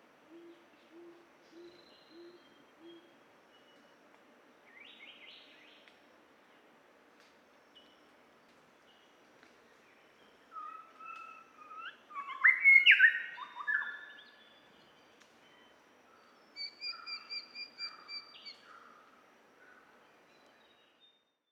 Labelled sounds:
Rufous Shrikethrush (Colluricincla rufogaster)
- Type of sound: song